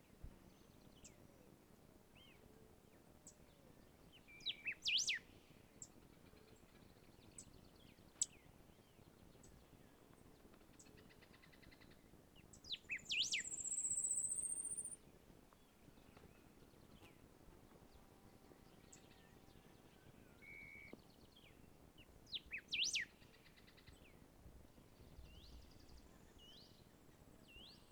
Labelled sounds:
Golden-billed Saltator (Saltator aurantiirostris)
- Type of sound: song